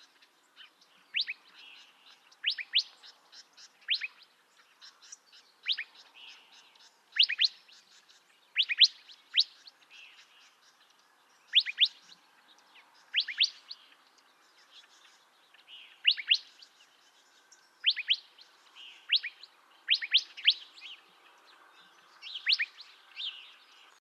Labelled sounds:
Curve-billed Thrasher (Toxostoma curvirostre)
- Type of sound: call